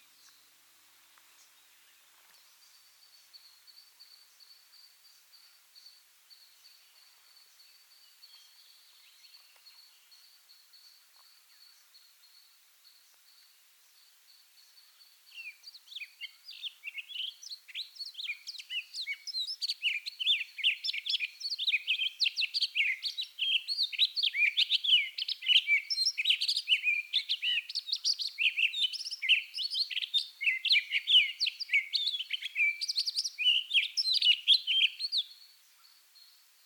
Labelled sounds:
Townsend's Solitaire (Myadestes townsendi)
- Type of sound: song